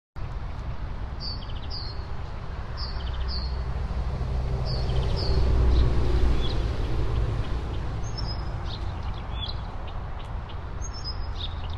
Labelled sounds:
Blyth's Reed Warbler (Acrocephalus dumetorum)
- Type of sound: song
- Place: Waddinxveen, Waddinxveen, Zuid-Holland, Netherlands
- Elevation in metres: 0
- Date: 2021-06-16 05:15